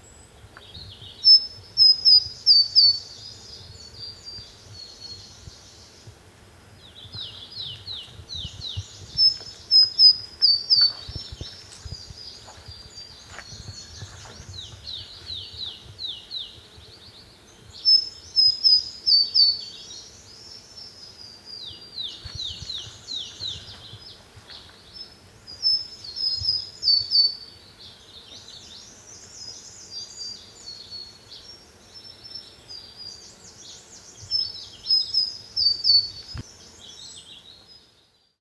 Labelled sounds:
Large-billed Leaf Warbler (Phylloscopus magnirostris)
- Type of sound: song